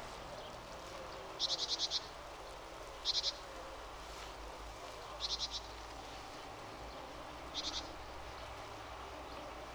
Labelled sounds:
Great Tit (Parus major)
- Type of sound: call
- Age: adult
- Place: Paphos, Paphos, Cyprus
- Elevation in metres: 0
- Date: 2024-04-08 10:00